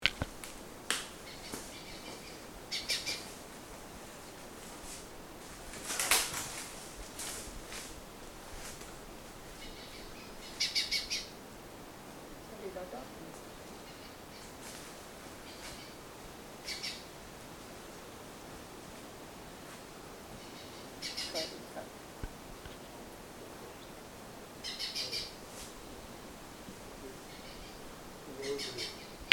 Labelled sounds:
Common Chaffinch (Fringilla coelebs)
- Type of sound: call
- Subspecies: moreletti
- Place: Vila Do Corvo, Azores, Portugal
- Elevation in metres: 10
- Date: 2013-10-11 10:30